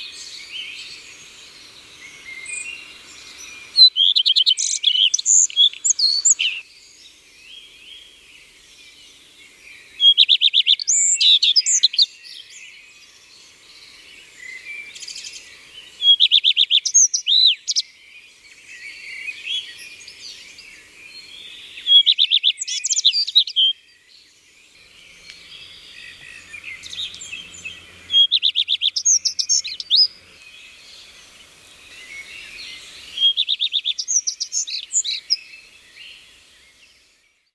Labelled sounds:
Common Redstart (Phoenicurus phoenicurus)
- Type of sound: song